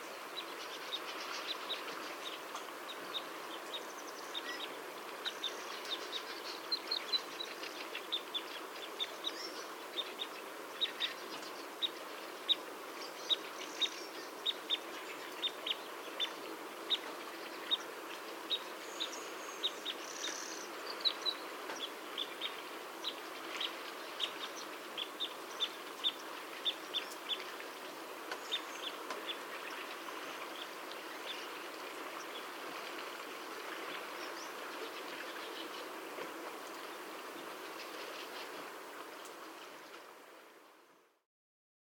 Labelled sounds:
Parrot Crossbill (Loxia pytyopsittacus)